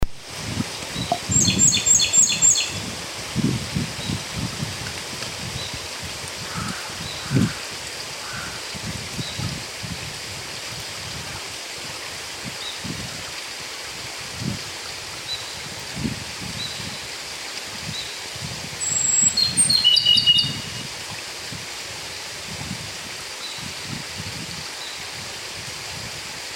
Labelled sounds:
Okinawa Robin (Larvivora namiyei)
- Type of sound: call, song
- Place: Hiji Falls, Japan
- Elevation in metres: 50
- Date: 2013-03-20 09:00
- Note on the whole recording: Bird singing from a perch in full view, 8 meters away